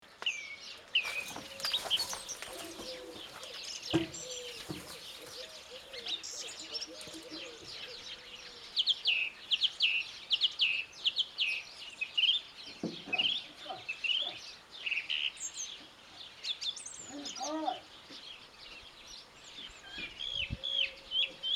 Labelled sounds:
Song Thrush (Turdus philomelos)
- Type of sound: song
- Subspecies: philomelos
- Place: Toky, Pidvolochys'kyi district, Ternopil's'ka oblast, Ukraine
- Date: 2020-04-06 18:13